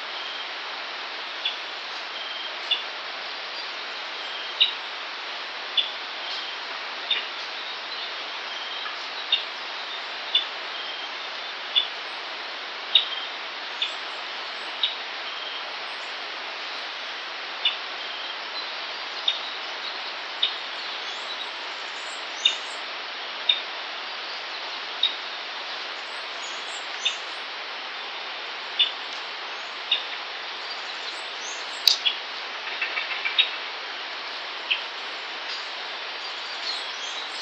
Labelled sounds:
Tooth-billed Tanager (Piranga lutea)
- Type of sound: call